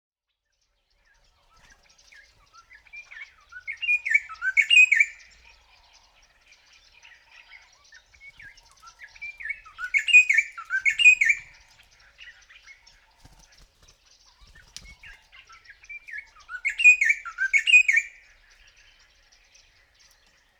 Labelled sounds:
White-browed Robin-Chat (Cossypha heuglini)
- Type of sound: song
- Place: Kafue National Park, Zambia
- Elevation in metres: 1100
- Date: 2023-08-22 06:30